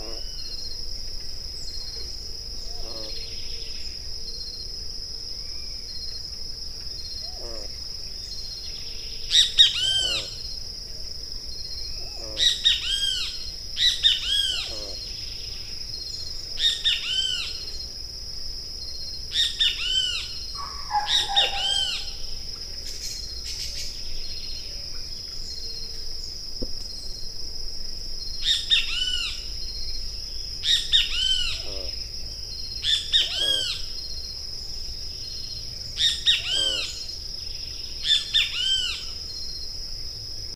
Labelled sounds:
Great Kiskadee (Pitangus sulphuratus)